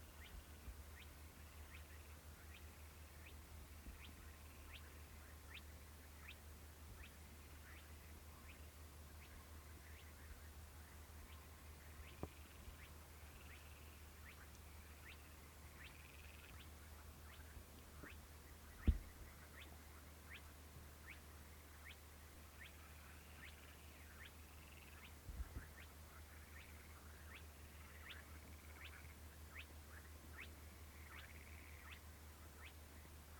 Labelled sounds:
Spotted Crake (Porzana porzana)
- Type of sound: song